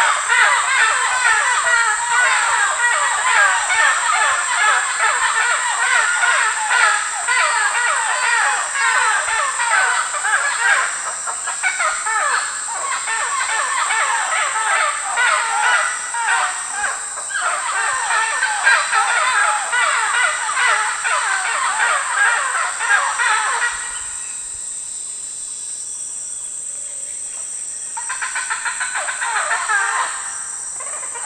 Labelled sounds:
Red-throated Caracara (Ibycter americanus)
- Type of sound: call